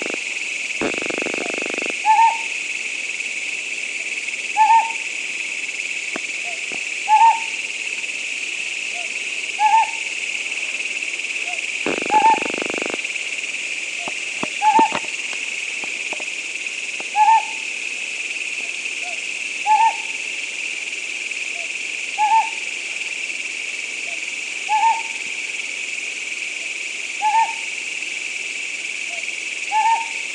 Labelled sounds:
Ryukyu Scops Owl (Otus elegans)